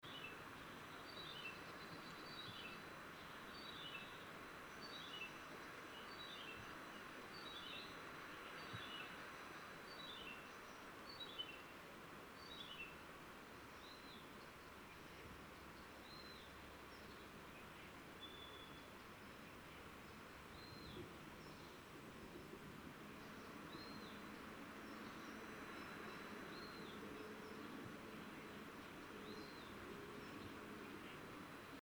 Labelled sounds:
Blyth's Reed Warbler (Acrocephalus dumetorum)
- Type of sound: song
- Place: Västerås Municipality, Västmanland County, Sweden
- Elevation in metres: 20
- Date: 2022-06-30 01:30